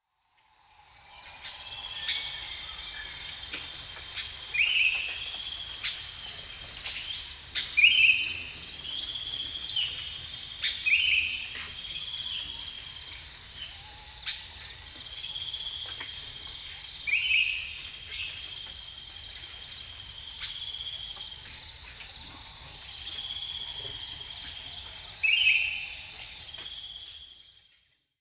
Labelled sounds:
Sooty-headed Bulbul (Pycnonotus aurigaster)
- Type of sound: call, song
- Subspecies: klossi
- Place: Phu Khieo Wildlife Sanctuary, Thailand
- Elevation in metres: 850
- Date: 2017-12-06 09:00